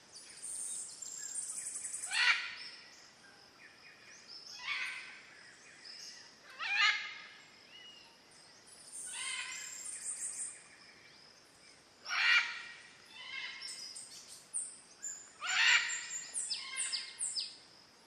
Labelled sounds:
Red-and-green Macaw (Ara chloropterus)
- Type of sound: call
- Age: adult
- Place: Tapete verde - Parauapebas, Pará, Brazil
- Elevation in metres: 170
- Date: 2023-09-08 7:04
- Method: in the hand